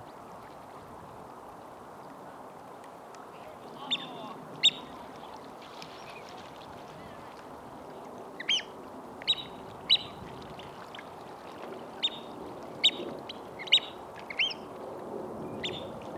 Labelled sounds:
Eurasian Oystercatcher (Haematopus ostralegus)
- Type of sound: call